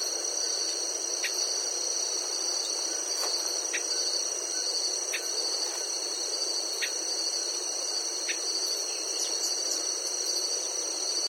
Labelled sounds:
Red-shouldered Tanager (Tachyphonus phoenicius)
- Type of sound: call